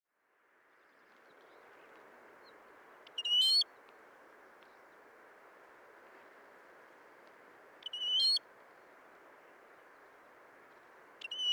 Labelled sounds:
American Golden Plover (Pluvialis dominica)
- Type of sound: alarm call
- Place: Nome, Nome Census Area, Alaska, United States
- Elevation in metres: 0
- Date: 2017-06-09 08:56